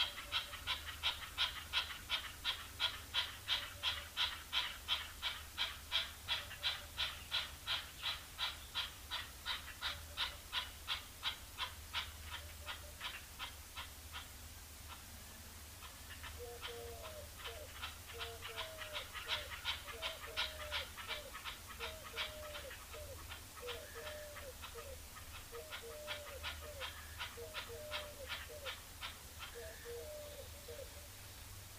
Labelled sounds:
Red-legged Partridge (Alectoris rufa)
- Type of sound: call